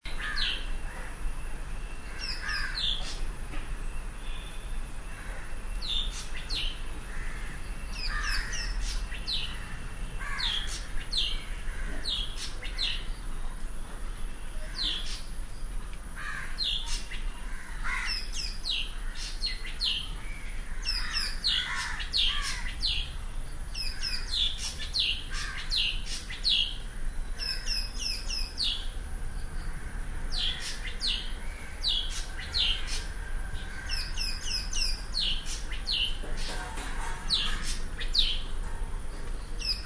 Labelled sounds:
Jerdon's Leafbird (Chloropsis jerdoni)
- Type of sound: call
- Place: Chelamattom part, Ernakulam, Kerala, India
- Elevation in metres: 14
- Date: 2015-04-25 08:00
- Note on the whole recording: calling hiding in a teak tree 4 mtrs above; male bird